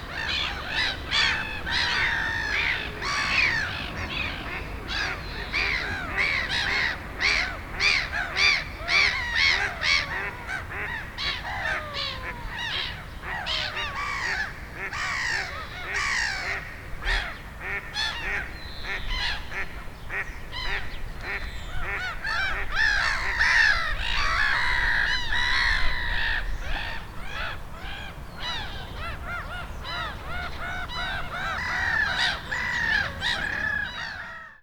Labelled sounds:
Black-headed Gull (Chroicocephalus ridibundus)